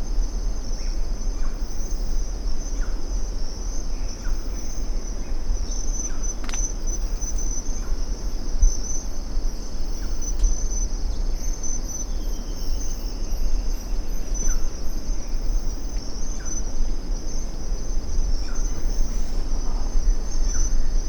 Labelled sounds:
Stresemann's Bristlefront (Merulaxis stresemanni)
- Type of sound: call